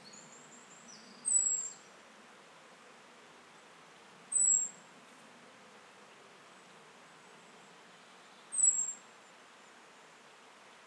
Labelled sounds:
European Robin (Erithacus rubecula)
- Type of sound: alarm call